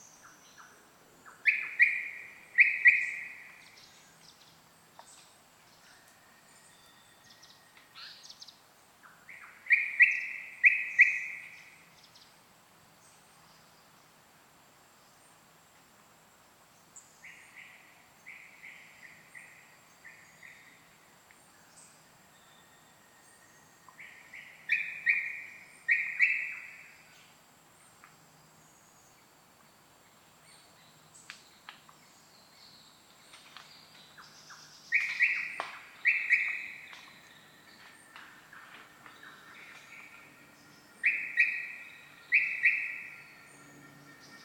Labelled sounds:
Greater Racket-tailed Drongo (Dicrurus paradiseus)
- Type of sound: call
- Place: Penang Island, Penang NP, Malaysia
- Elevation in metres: 320
- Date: 2020-02-10 6:30